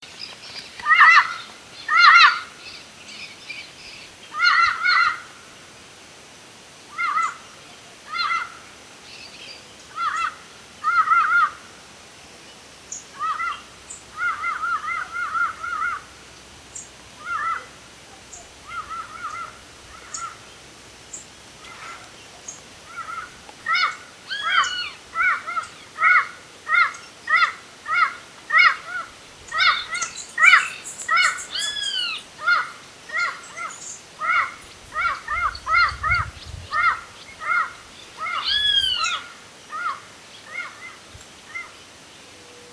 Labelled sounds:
Turquoise-fronted Amazon (Amazona aestiva)
- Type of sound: flight call
- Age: adult
- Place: Santa Rita do Novo Destino, Goiás, Chácara Jayrson, Brazil
- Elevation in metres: 500
- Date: 2020-06-21 6:41